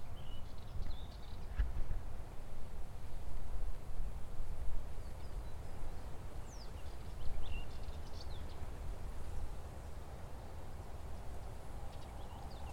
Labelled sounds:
Sardinian Warbler (Curruca melanocephala)
- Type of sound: song